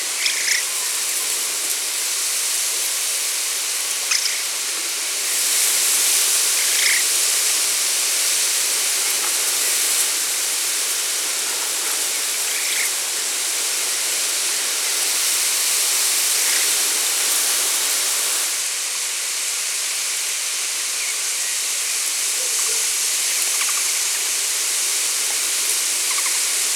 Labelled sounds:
Pallid Harrier (Circus macrourus)
- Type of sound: alarm call, call, flight call, song
- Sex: male
- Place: Faye-sur-Ardin, Deux-Sèvres, Nouvelle-Aquitaine, France
- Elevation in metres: 60
- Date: 2019-05-04 13:00